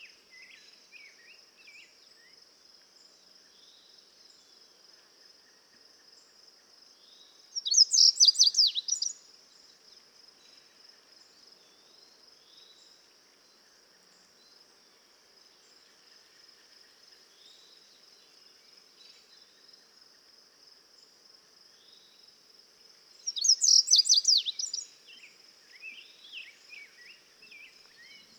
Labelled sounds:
Indigo Bunting (Passerina cyanea)
- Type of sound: song